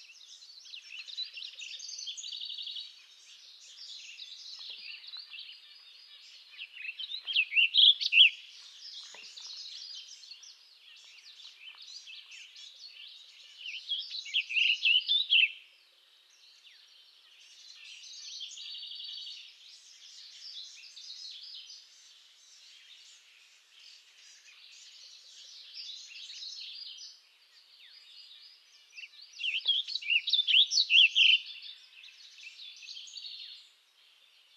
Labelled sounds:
Warbling Vireo (Vireo gilvus)
- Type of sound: song